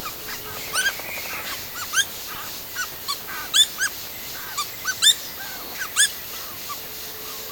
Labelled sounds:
White-fronted Woodpecker (Melanerpes cactorum)
- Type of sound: call, song
- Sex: female, male
- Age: adult
- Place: Aquidauana, MS. Road to Barra Mansa, Brazil
- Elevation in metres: 120
- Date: 2023-11-25 06:30